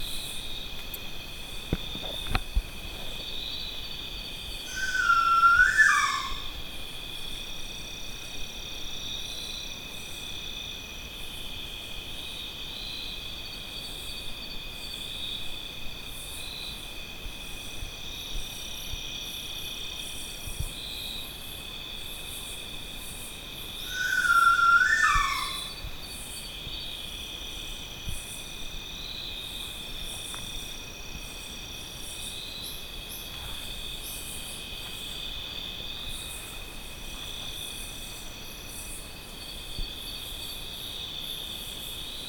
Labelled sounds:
Brown Wood Owl (Strix leptogrammica)
- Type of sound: call, screech
- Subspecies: caligata
- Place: Hainan, China
- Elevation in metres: 950
- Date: 2018-12-21 20:30